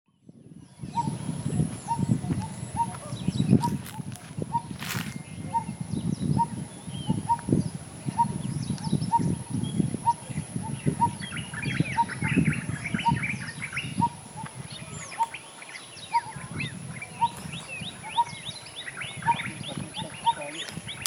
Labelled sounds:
Coppersmith Barbet (Psilopogon haemacephalus)
- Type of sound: call
- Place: Katharagama (near Kataragama), Moneragala, Uva Province, Sri Lanka
- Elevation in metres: 50
- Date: 2022-02-06 17:30